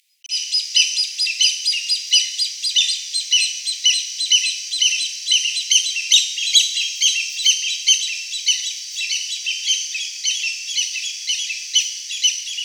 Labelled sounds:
Crowned Hornbill (Lophoceros alboterminatus)
- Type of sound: call
- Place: Pemba North, Ngezi Forest edge, Tanzania
- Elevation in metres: 35
- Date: 2021-01-13 08:21